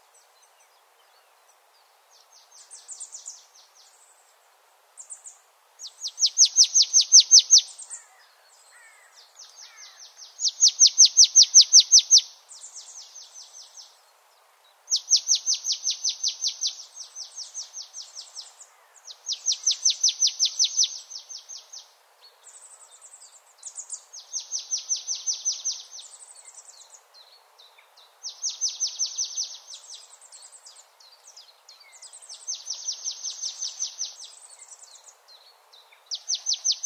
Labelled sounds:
Marsh Tit (Poecile palustris)